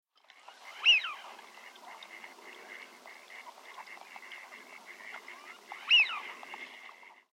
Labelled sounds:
Eurasian Wigeon (Mareca penelope)
- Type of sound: whizzing call
- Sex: male
- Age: adult
- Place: Observatorio de Revellinos, Villafáfila, Zamora, Spain
- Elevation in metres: 700
- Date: 2023-02-16 20:00